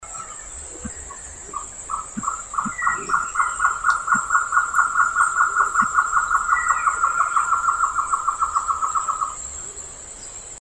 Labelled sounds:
Great Antshrike (Taraba major)
- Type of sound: song
- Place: Vereda Santa Rita, Piamonte, Cauca, Colombia
- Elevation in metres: 300
- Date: 2020-07-31 09:30